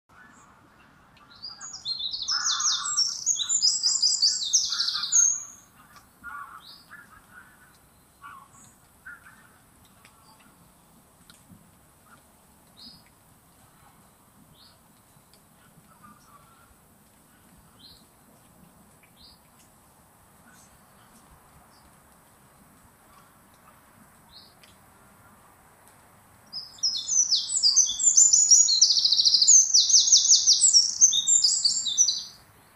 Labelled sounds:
Eurasian Wren (Troglodytes troglodytes)
- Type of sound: song
- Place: Oder-Spree (near Storkow (Mark)), Brandenburg, Germany
- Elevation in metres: 40
- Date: 2017-09-23 06:46